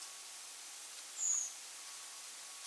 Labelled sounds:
Redwing (Turdus iliacus)
- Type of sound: flight call, nocturnal flight call
- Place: Hov, Uppsala, Uppsala län, Sweden
- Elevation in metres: 30
- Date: 2021-10-19 01:01